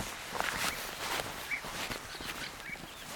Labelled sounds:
European Bee-eater (Merops apiaster)
- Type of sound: flight call
- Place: Ottenby, Mörbylånga Municipality, Kalmar län, Sweden
- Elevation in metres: 0
- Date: 2023-05-13 17:00